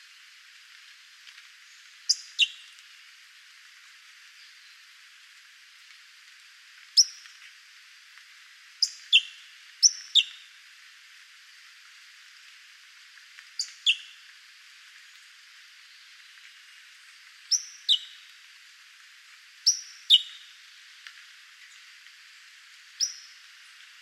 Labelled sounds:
Orange-throated Tanager (Wetmorethraupis sterrhopteron)
- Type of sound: call
- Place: Nangaritza, Zamora-Chinchipe, Ecuador
- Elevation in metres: 1100
- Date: 2015-07-22 08:00